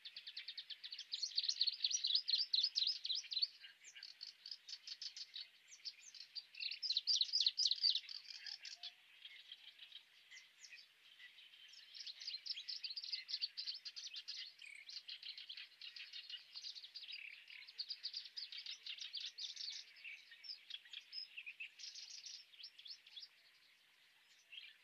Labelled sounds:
Black-browed Reed Warbler (Acrocephalus bistrigiceps)
- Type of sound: song